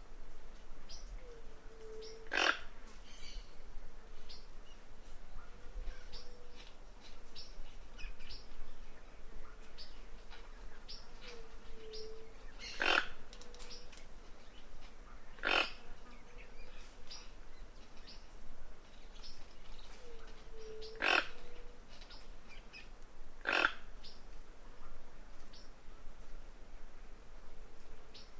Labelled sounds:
Toco Toucan (Ramphastos toco)
- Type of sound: call